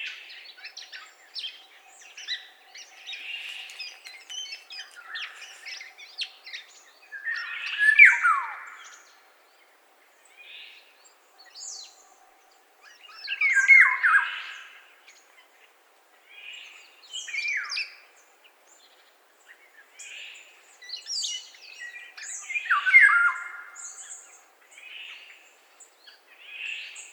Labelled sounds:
Eurasian Golden Oriole (Oriolus oriolus)